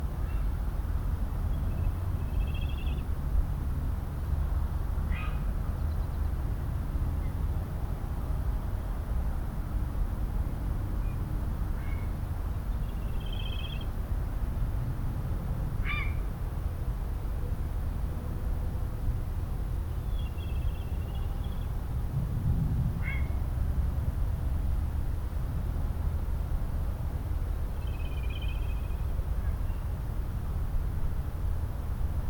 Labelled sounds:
Black Kite (Milvus migrans)
- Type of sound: song
- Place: Vezzano, Autonomous Province of Trento, Trentino-South Tyrol, Italy
- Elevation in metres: 440
- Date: 2022-05-05 08:40